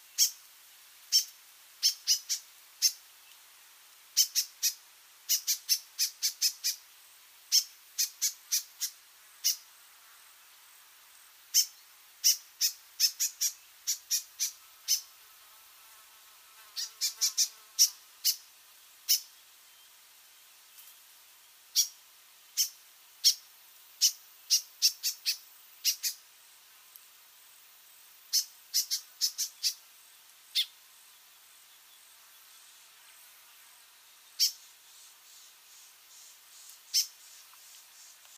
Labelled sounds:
Rufous Scrubbird (Atrichornis rufescens)
- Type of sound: song